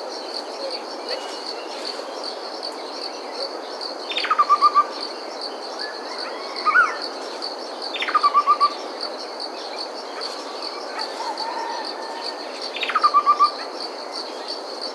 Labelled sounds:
Slender-billed Scimitar Babbler (Pomatorhinus superciliaris)
- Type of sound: song